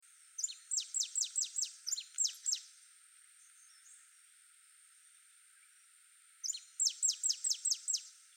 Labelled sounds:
Black-chested Sparrow (Peucaea humeralis)
- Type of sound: song
- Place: Rancho Tierra Colorada, Mexico
- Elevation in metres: 800
- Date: 2021-09-21 09:00